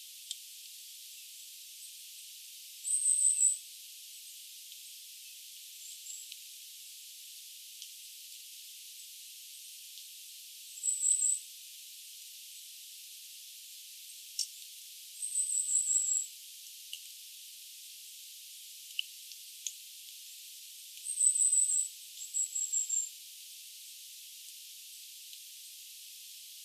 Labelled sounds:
Goldcrest (Regulus regulus)
- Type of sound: call